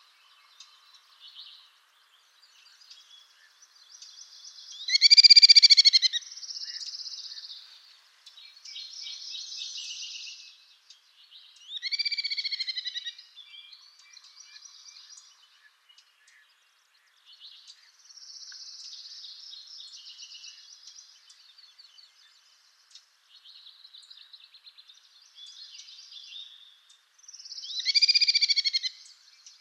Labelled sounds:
Merlin (Falco columbarius)
- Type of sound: call